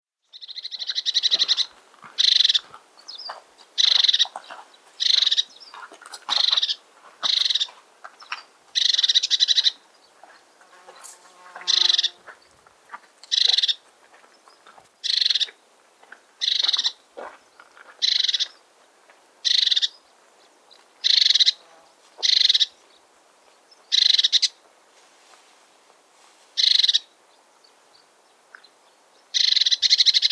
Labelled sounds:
African Blue Tit (Cyanistes teneriffae)
- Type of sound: call
- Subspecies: hedwigae
- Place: Comarca Centro (near Tejeda), Las Palmas, Canarias, Spain
- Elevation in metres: 1000
- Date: 2017-04-14 13:20